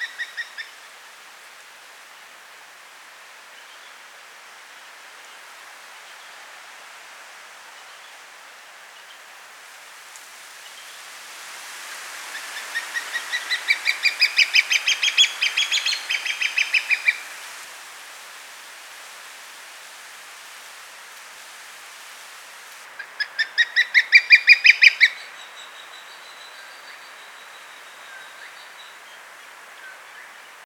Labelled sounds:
Crowned Hornbill (Lophoceros alboterminatus)
- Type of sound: song